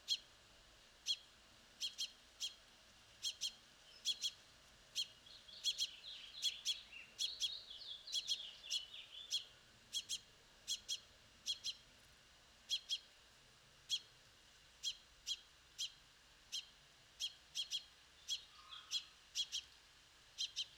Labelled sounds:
House Finch (Haemorhous mexicanus)
- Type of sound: begging call